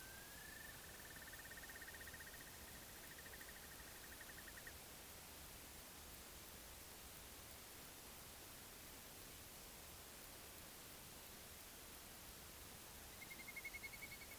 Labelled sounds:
Eurasian Whimbrel (Numenius phaeopus)